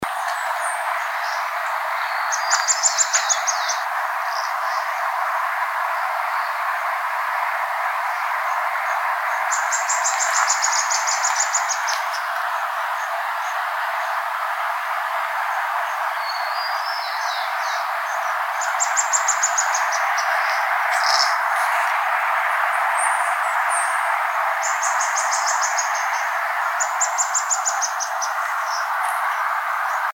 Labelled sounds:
Streaked Xenops (Xenops rutilans)
- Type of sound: song
- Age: adult
- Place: Potrerillos, La Candelaria, Salta, Argentina
- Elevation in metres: 1000
- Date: 2023-03-03 11:00